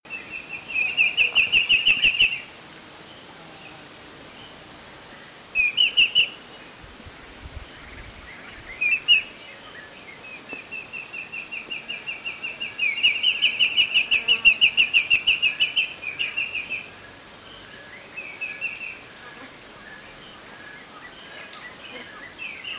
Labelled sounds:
Little Sparrowhawk (Accipiter minullus)
- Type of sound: call
- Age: juvenile
- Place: Choma, Southern, Zambia
- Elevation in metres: 1400
- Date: 2015-12-22 15:30